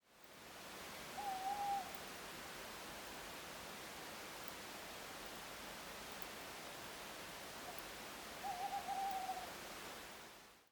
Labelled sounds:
Tawny Owl (Strix aluco)
- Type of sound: song
- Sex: male
- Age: adult
- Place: Genova, Città Metropolitana di Genova, Liguria, Italy
- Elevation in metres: 440
- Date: 2020-12-06 20:34